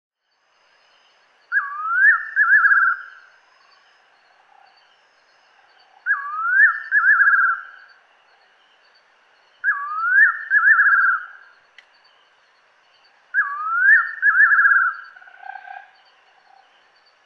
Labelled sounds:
Fiery-necked Nightjar (Caprimulgus pectoralis)